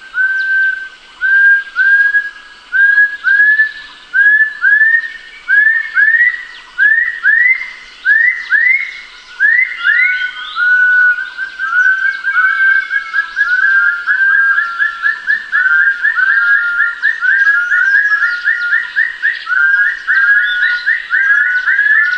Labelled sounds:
Rufous-throated Partridge (Arborophila rufogularis)
- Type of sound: song